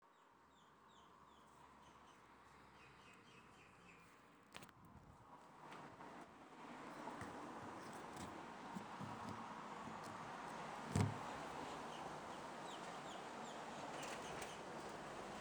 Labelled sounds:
Common Myna (Acridotheres tristis)
- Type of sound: song
- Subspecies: tristis
- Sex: male
- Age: adult
- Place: Collins St at Botany Rd (near Beaconsfield), Council of the City of Sydney, New South Wales, Australia
- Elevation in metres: 10
- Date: 2020-01-15 16:00
- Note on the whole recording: Cloudy, medium density, street trees